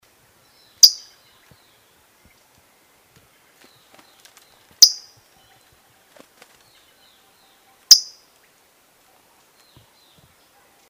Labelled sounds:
Flavescent Warbler (Myiothlypis flaveola)
- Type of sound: call
- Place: Parambu, Serra das Almas, Ceará, Brazil
- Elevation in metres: 650
- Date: 2011-07-21